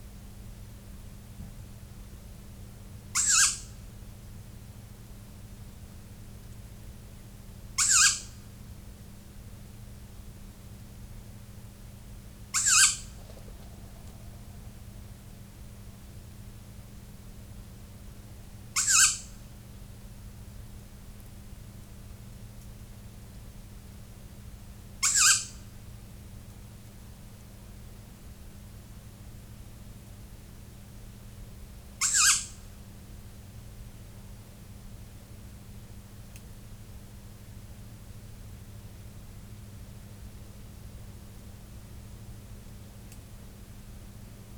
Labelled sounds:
Tawny Owl (Strix aluco)
- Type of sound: begging call